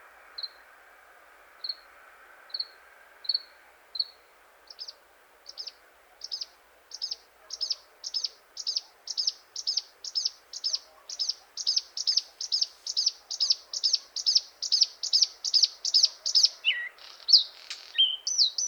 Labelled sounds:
Bluethroat (Luscinia svecica)
- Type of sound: song